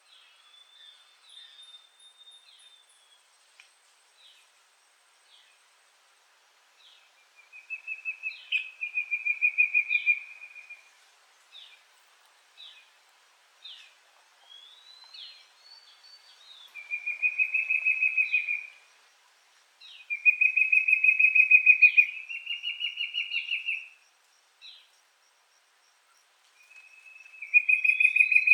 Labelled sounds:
Western Fire-eye (Pyriglena maura)
- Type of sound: song